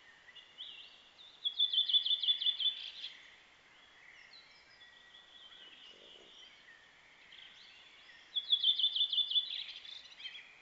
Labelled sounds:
Redwing (Turdus iliacus)
- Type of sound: song